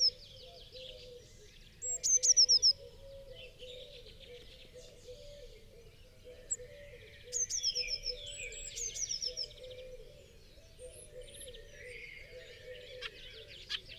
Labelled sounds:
Eurasian Blue Tit (Cyanistes caeruleus)
- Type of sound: song